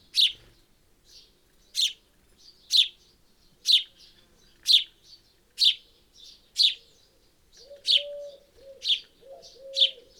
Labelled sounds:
Eurasian Tree Sparrow (Passer montanus)
- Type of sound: call